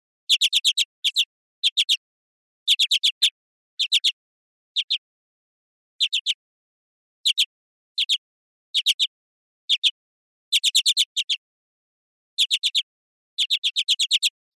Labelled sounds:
Common Redpoll (Acanthis flammea)
- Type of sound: call
- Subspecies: cabaret
- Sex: male
- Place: Vysoké Tatry, Poprad, Prešovský kraj, Slovakia
- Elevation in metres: 1800
- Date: 2017-05-08 14:00
- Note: in breeding subcolony